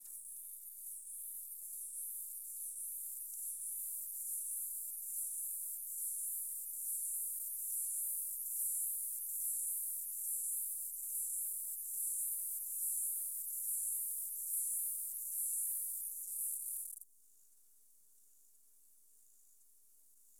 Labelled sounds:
Stripe-winged Grasshopper (Stenobothrus lineatus)
- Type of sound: calling song, courtship song
- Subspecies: lineatus
- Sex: male
- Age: adult
- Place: Nordrhein-Westfalen, Breiniger Berg bei Aachen (laboratory breeding), Germany
- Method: studio recording